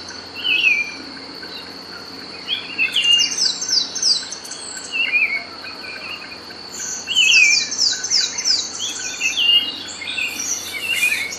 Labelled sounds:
Hooded Tanager (Nemosia pileata)
- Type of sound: song